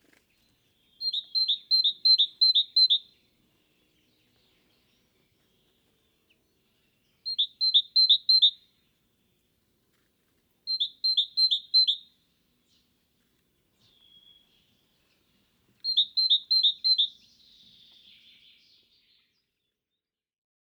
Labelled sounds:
Great Tit (Parus major)
- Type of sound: song